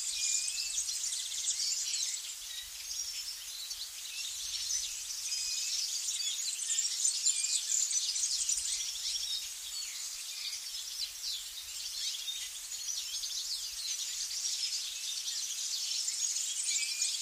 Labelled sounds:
European Serin (Serinus serinus)
- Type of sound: song